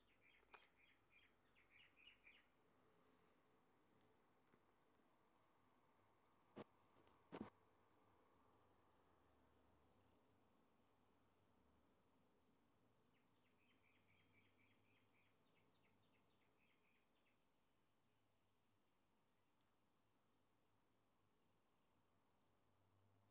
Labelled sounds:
Common Myna (Acridotheres tristis)
- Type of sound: song